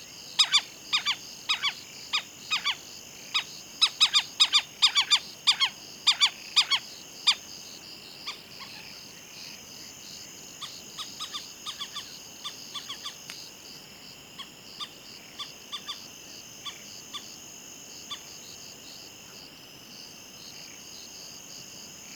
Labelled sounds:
Little Owl (Athene noctua)
- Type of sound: call